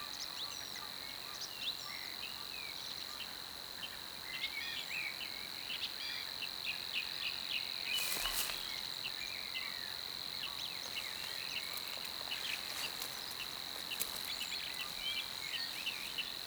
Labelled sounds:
Savi's Warbler (Locustella luscinioides)
- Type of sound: song